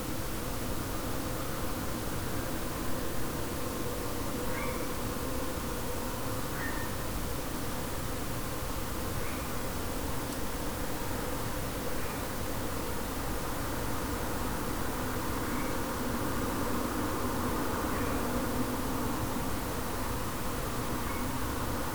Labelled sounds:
Grey Heron (Ardea cinerea)
- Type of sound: nocturnal flight call